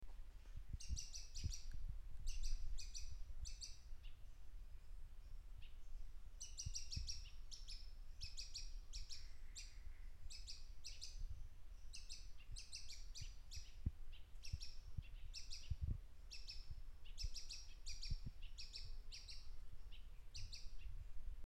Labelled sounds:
Streak-capped Spinetail (Cranioleuca hellmayri)
- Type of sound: call
- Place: Sierra Nevada de Santa Marta, Magdalena, Colombia
- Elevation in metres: 2100
- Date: 2008-01-31 15:20
- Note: Id by Niels Krabbe, bird not seen in canopy